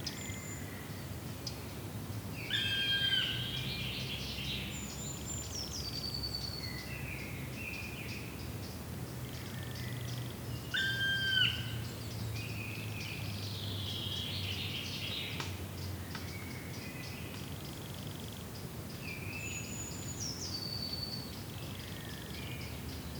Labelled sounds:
Black Woodpecker (Dryocopus martius)